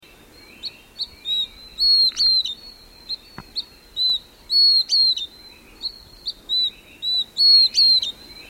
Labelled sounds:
Northern Beardless Tyrannulet (Camptostoma imberbe)
- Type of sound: song
- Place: Estacion biologica de Chamela, Jalisco, Mexico
- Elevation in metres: 60
- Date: 2013-05-27 07:00